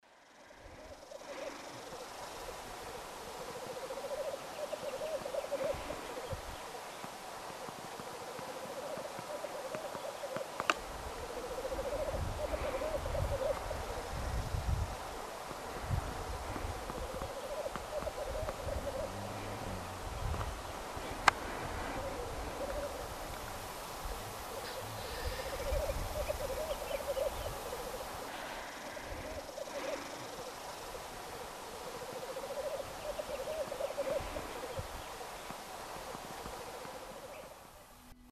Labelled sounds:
Black Grouse (Lyrurus tetrix)
- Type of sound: call, song
- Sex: male
- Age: adult
- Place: Kongsvinger, Hedmark, Norway
- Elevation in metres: 340
- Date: 2013-04-24 07:00
- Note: Males and females in mating site